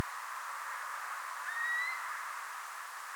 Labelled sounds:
Eurasian Curlew (Numenius arquata)
- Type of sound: flight call
- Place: Maarn, Utrechtse Heuvelrug, Utrecht, Netherlands
- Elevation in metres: 10
- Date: 2019-06-29 02:00